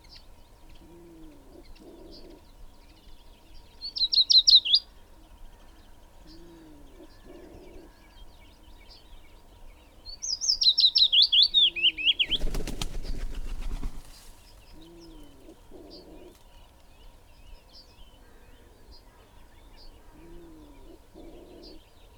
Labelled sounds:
Willow Warbler (Phylloscopus trochilus)
- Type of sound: song